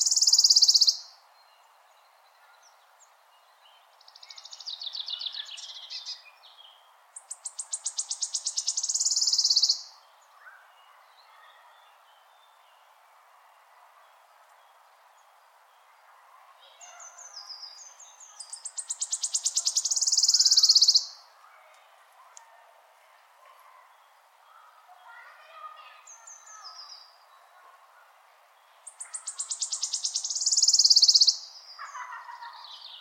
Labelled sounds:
Wood Warbler (Phylloscopus sibilatrix)